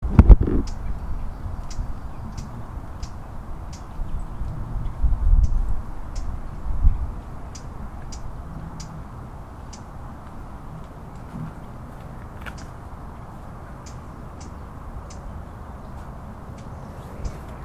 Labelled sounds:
Eurasian Blackcap (Sylvia atricapilla)
- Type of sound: call
- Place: parque del alamillo, sevilla, andalucía, Spain
- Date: 2014-01-27